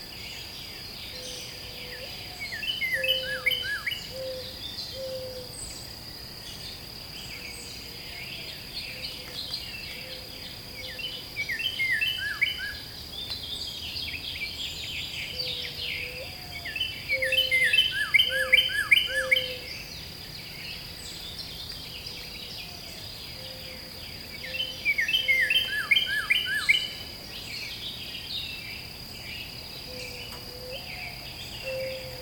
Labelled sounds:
Northern Cardinal (Cardinalis cardinalis)
- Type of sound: song
- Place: Hendrix Habitat - Fairview, Williamson County, Tennessee, United States
- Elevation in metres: 260
- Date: 2020-06-22 06:00
- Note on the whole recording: Recorded unattended using AudioMoth